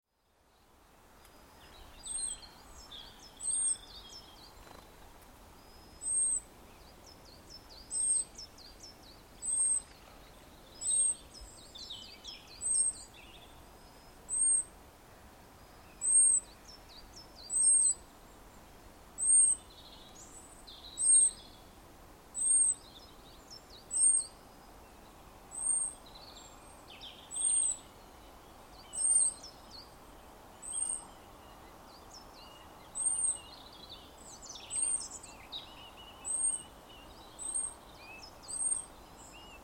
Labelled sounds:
European Robin (Erithacus rubecula)
- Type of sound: call, song, subsong
- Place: Punta dos Espiños, Carreirón, Arousa, Galicia, Spain
- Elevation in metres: 0
- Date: 2021-09-25 11:00
- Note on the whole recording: The same bird delivers siu and tik calls and a short verse